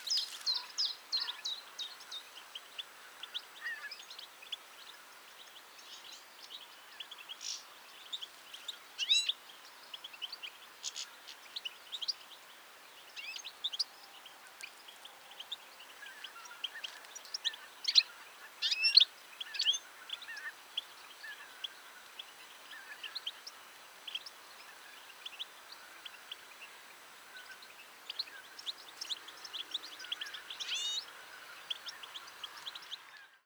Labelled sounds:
European Goldfinch (Carduelis carduelis)